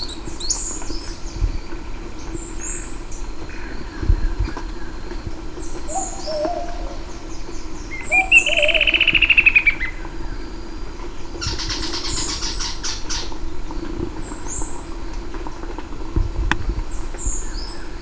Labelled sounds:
'Inambari-Tambopata' Antwren (Herpsilochmus sp)
- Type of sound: song